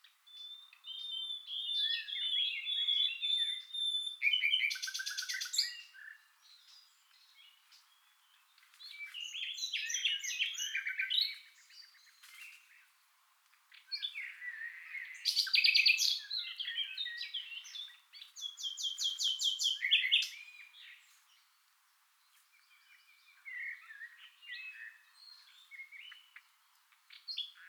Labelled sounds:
Common Nightingale (Luscinia megarhynchos)
- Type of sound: song